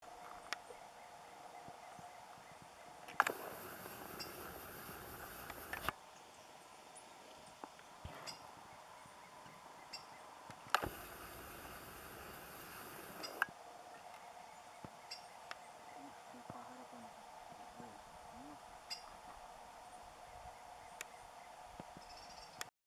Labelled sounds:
Grass-green Tanager (Chlorornis riefferii)
- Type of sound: song
- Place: Murillo, Tolima, Colombia
- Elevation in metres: 3000
- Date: 2014-10-02 07:30
- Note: 5 individuos forrajeando junto con un grupo mixto de tangaras. Five individuals foraging with a mixed group of tanagers